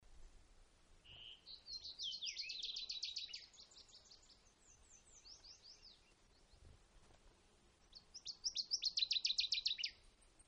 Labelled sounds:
Northern Waterthrush (Parkesia noveboracensis)
- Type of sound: song
- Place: Muddy River, Denali National Preserve, Alaska, United States
- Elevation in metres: 189
- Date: 2015-05-18 11:43